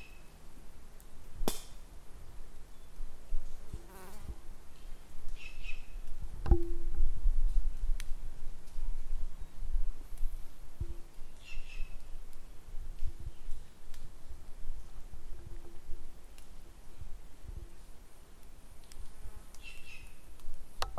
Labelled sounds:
Inca Jay (Cyanocorax yncas)